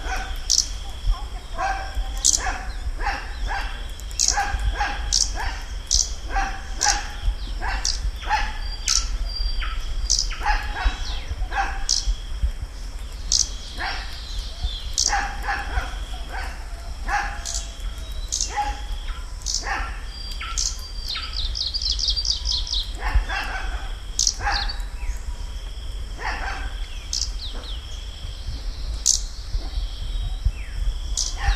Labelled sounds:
Kamchatka Leaf Warbler (Phylloscopus examinandus)